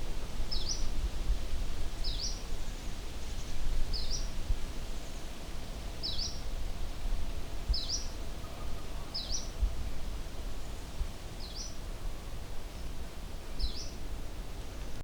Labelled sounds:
Hume's Leaf Warbler (Phylloscopus humei)
- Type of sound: call